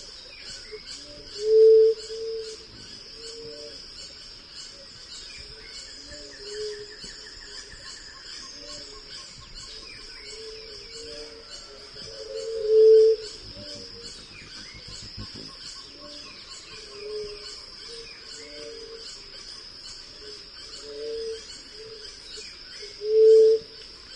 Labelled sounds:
White-tipped Dove (Leptotila verreauxi)
- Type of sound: song